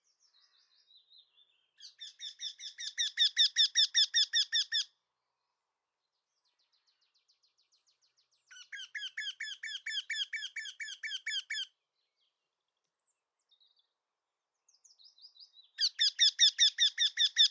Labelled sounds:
Eurasian Wryneck (Jynx torquilla)